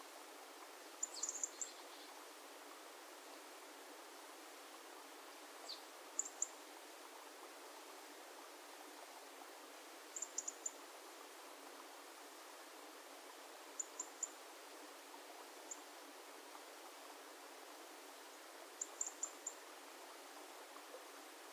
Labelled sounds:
Marsh Tit (Poecile palustris)
- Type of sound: call